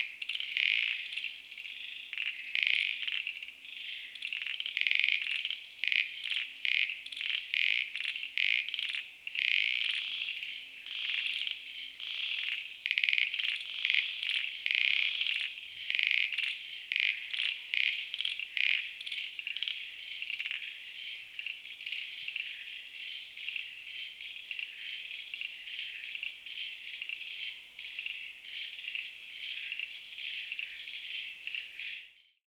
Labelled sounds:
Common Froglet (Crinia signifera)
- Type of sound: advertisement call